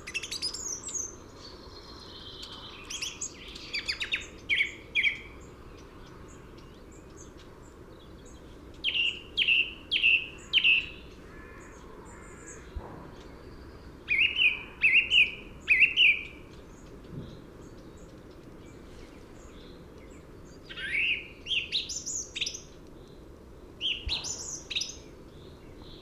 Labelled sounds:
Song Thrush (Turdus philomelos)
- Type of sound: song